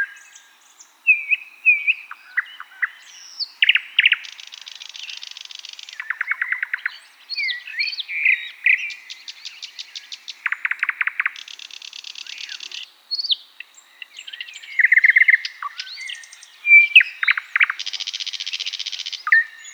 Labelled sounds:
Thrush Nightingale (Luscinia luscinia)
- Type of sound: song